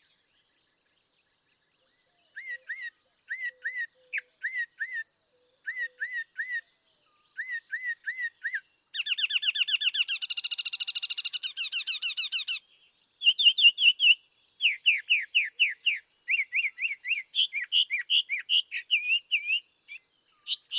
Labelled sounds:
Northern Mockingbird (Mimus polyglottos)